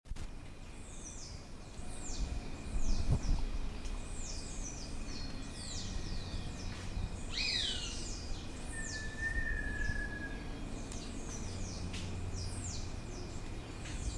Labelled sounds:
Little Tinamou (Crypturellus soui)
- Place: Estación La Pradera (parte alta), Colombia
- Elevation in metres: 1450
- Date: 2001-07-21